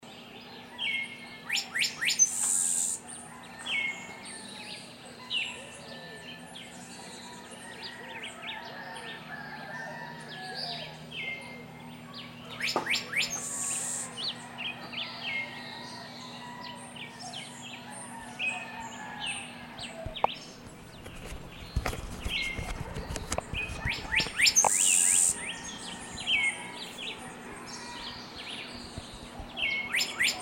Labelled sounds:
Puerto Rican Bullfinch (Melopyrrha portoricensis)
- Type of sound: song
- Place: Hacienda Juanita's, W of Maricao, Puerto Rico
- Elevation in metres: 500
- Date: 2009-04-01 6:45
- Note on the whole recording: Natural song from a male unseen in trees amid coffee plantation